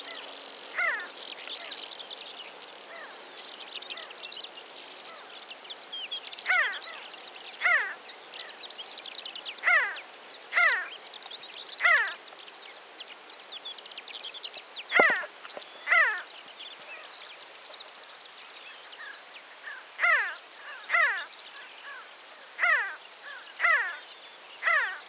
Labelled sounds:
Pin-tailed Sandgrouse (Pterocles alchata)
- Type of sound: call, flight call
- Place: Tudela (near Ablitas), Navarra, Navarra, Spain
- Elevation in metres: 380
- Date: 2018-07-03 07:00